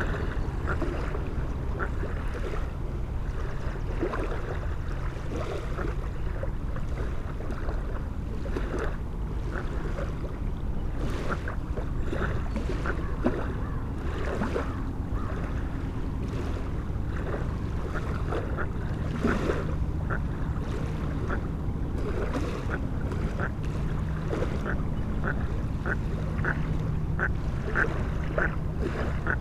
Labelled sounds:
Common Merganser (Mergus merganser)
- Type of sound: call